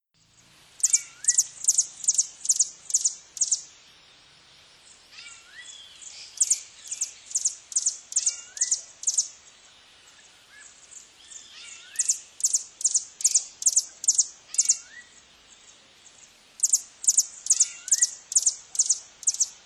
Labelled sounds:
Glittering-throated Emerald (Chionomesa fimbriata)
- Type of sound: Canto crepuscular, song
- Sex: male
- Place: Estufa 2, Ubatuba, São Paulo, Brazil
- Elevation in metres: 10
- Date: 2016-07-24 06:07
- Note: Indivíduo macho vocalizando durante a alvorada , sobre um fio eletrico numa calçada , bem em frente à minha casa , no Bairro Estufa 2 . Vocalizava naturalmente todos os dias no mesmo local , às vezes alternando o poleiro , mas sempre no mesmo raio de 30 metros . Na ocasião , foi gravado à apenas 3 metros . Era uma manhã fria de inverno , porém ensolarada